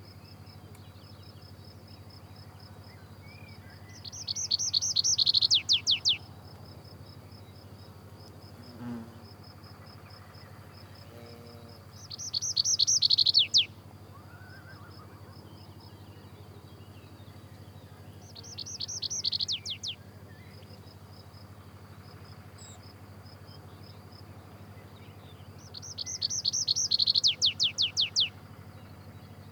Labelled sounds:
Tree Pipit (Anthus trivialis)
- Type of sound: song